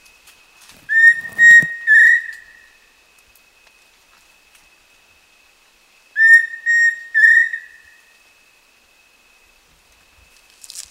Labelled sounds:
Pheasant Cuckoo (Dromococcyx phasianellus)
- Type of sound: song